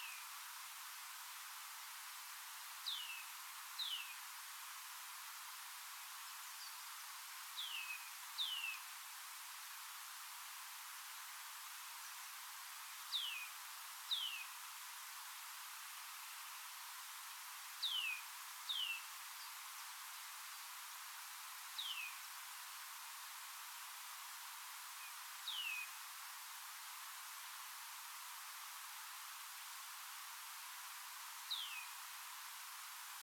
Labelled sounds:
Eurasian Nuthatch (Sitta europaea)
- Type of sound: song